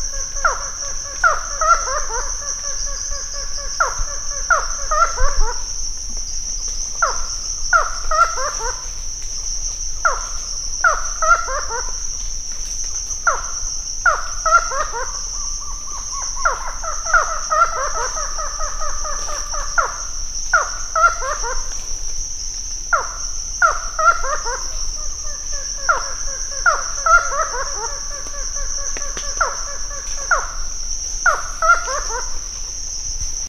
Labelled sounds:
Cryptic Forest Falcon (Micrastur mintoni)